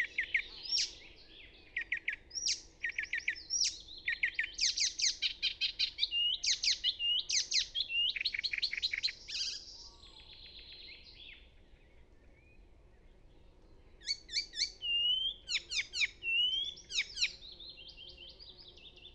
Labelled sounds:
Icterine Warbler (Hippolais icterina)